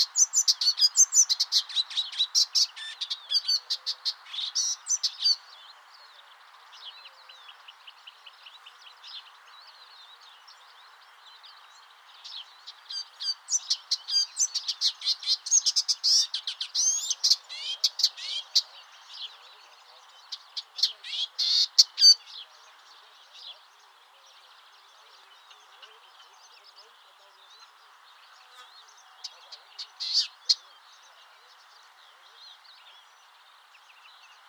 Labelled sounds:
Western Olivaceous Warbler (Iduna opaca)